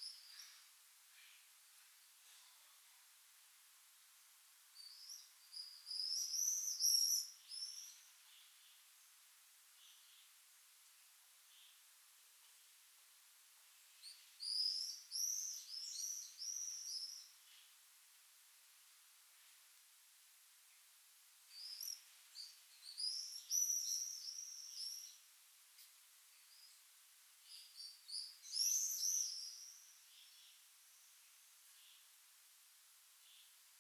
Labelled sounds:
Common Swift (Apus apus)
- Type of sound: song